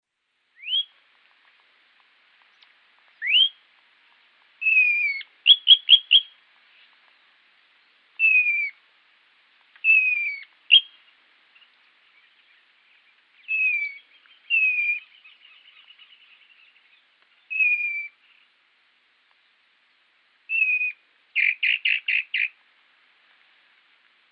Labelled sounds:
Chalk-browed Mockingbird (Mimus saturninus)
- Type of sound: song
- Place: Saladillo, Buenos Aires, Argentina